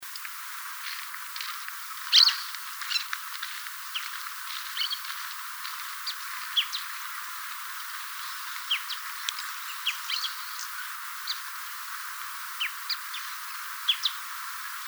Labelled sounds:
Cliff Parakeet (Myiopsitta luchsi)
- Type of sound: call
- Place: Rio Mizque canyon mouth, W Saipina, Santa Cruz, Bolivia
- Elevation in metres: 1350
- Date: 2007-07-04 11:25
- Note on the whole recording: Natural vocalizations from perched birds in trees around agricultural fields